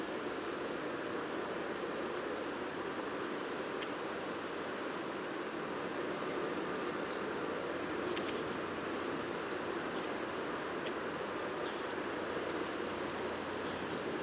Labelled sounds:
Red-flanked Bluetail (Tarsiger cyanurus)
- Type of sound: call
- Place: Dongyin Nursery, Taiwan
- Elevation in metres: 20
- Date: 2021-04-13 09:30